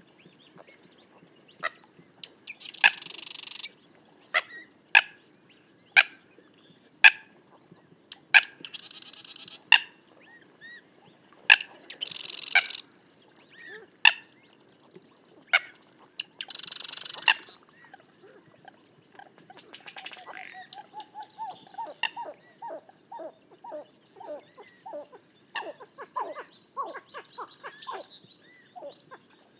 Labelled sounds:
Pied-billed Grebe (Podilymbus podiceps)
- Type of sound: song